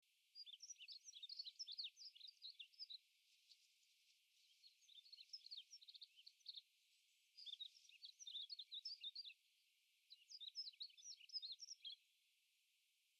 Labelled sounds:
Yellow-throated Bunting (Emberiza elegans)
- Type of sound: aberrant, song
- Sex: male
- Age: adult
- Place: Shanghai, Shanghai Shi, China
- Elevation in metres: 10
- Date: 2019-12-14 08:30
- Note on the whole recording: in tree,about 6m near